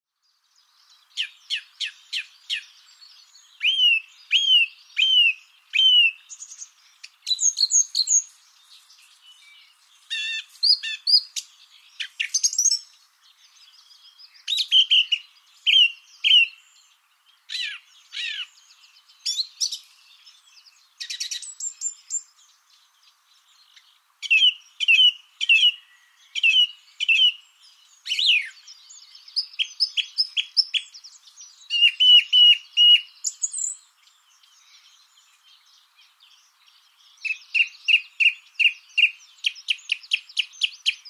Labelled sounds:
Song Thrush (Turdus philomelos)
- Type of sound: song
- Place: Buytenpark west, Zoetermeer, ZH, Netherlands
- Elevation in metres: -4
- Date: 2014-06-02 06:55